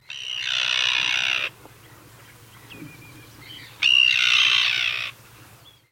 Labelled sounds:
Arctic Tern (Sterna paradisaea)
- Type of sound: call
- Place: Rihtniemi, Pyhäranta, Southwestern Finland, Finland
- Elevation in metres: 0
- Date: 2011-06-17 07:00